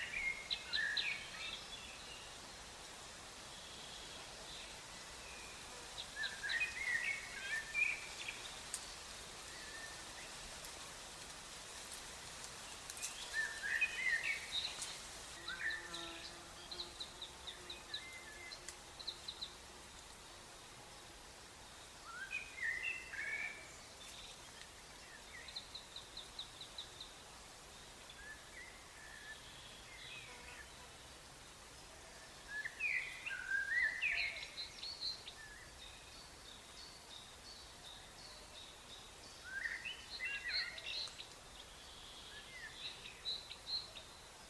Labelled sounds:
Red Crossbill (Loxia curvirostra)